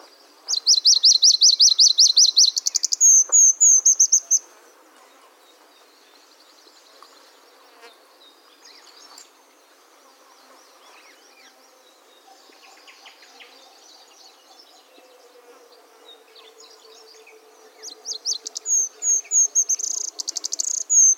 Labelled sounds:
Stripe-throated Jery (Neomixis striatigula)
- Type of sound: song